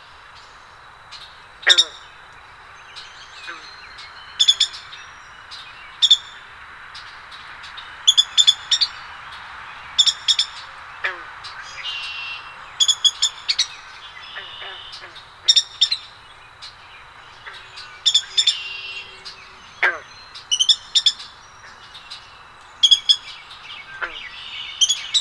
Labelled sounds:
Virginia Rail (Rallus limicola)
- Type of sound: call